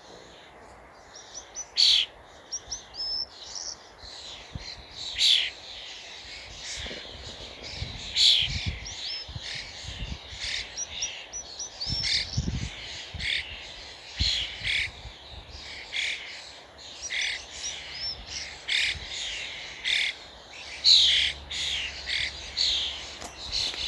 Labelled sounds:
Common Starling (Sturnus vulgaris)
- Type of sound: call